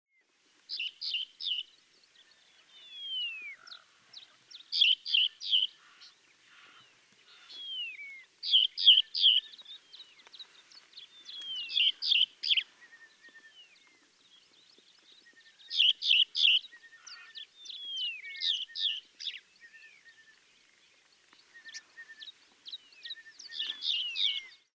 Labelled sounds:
Sickle-winged Chat (Emarginata sinuata)
- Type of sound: song
- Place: Akkerendam NR, Calvinia, Northern Cape, South Africa
- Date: 2017-09-22 07:00